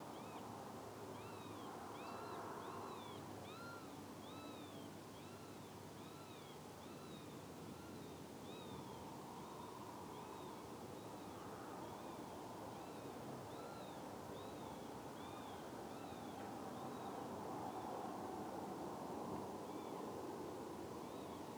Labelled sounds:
Northern Lapwing (Vanellus vanellus)
- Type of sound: nocturnal flight call
- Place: Knockabbey, Louth, County Louth, Ireland
- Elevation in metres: 40
- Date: 2022-12-06 19:30